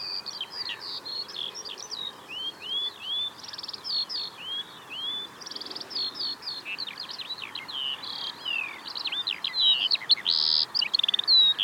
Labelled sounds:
Eurasian Skylark (Alauda arvensis)
- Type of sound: song